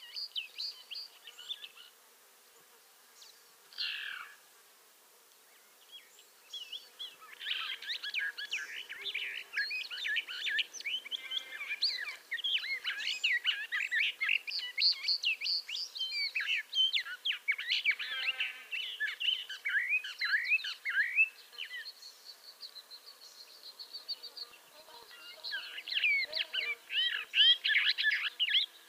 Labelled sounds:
Grey Thrasher (Toxostoma cinereum)
- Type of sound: song